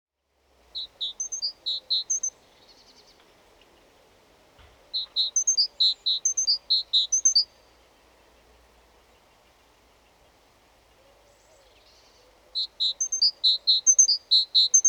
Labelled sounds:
Great Tit (Parus major)
- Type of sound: song
- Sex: male
- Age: adult
- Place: L'âne qui vole (near Cordes-sur-Ciel), Tarn, Occitanie, France
- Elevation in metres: 180
- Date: 2023-02-04 16:55
- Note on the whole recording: Same bird as XC778416 and XC778418. High-pass filtered. sd702 + pro mini parabolic + vxlr pro + pip